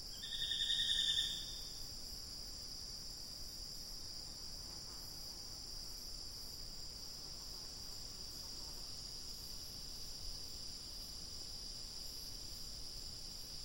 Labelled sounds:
Spangled Drongo (Dicrurus bracteatus)
- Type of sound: call